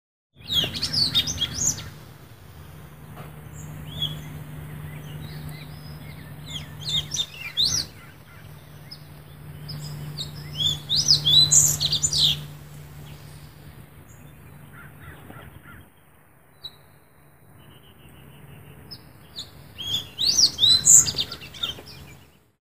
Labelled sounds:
Sooty Fox Sparrow (Passerella unalaschcensis)
- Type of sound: song
- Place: Mission Viejo, Orange County, California, United States
- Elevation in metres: 240
- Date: 2016-04-02 09:30